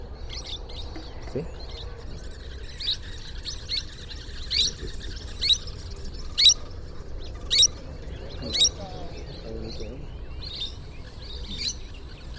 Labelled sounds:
Mexican Parrotlet (Forpus cyanopygius)
- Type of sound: flight call
- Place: rancho la felicidad cuauthemoc Colima, Colima, Mexico
- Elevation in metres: 600
- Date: 2016-05-18 09:00